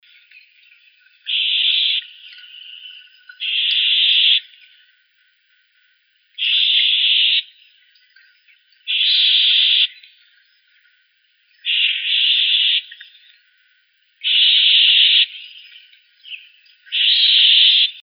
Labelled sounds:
Chinese Grassbird (Graminicola striatus)
- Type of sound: call, song
- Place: Ehuangzhang, Yangjiang, Guangdong, China
- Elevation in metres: 460
- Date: 2020-05-17 08:00